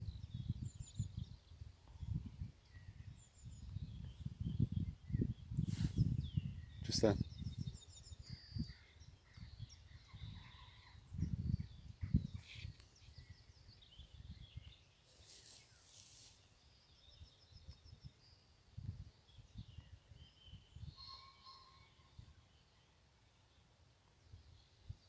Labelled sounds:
Eurasian Golden Oriole (Oriolus oriolus)
- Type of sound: song, subsong
- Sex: male
- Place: Cambridgeshire (confidential location), United Kingdom
- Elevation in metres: 15
- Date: 2021-05-27 07:30
- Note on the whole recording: Singing Golden Oriole at a confidential location in south Cambridgeshire this morning, with no public access. Bird not seen, but singing intermittently between 07:30 - 09:05 at least